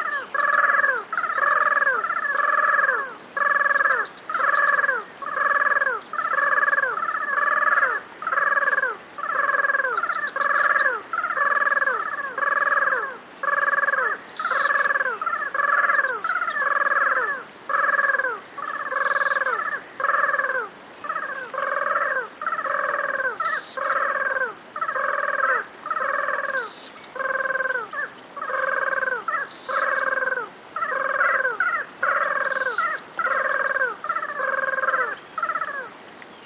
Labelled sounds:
Ash-throated Crake (Mustelirallus albicollis)
- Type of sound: song